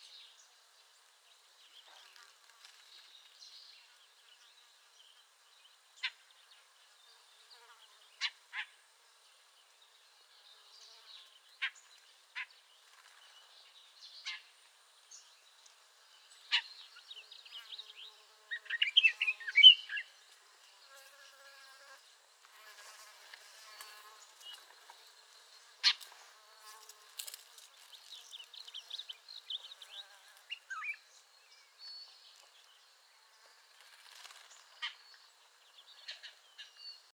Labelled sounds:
Scott's Oriole (Icterus parisorum)